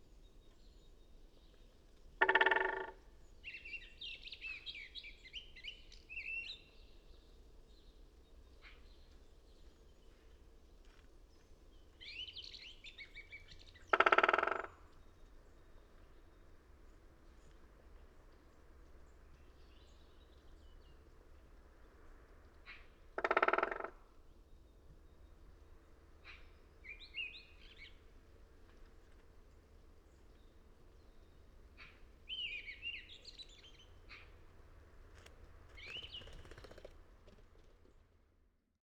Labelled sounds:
Great Spotted Woodpecker (Dendrocopos major)
- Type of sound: drumming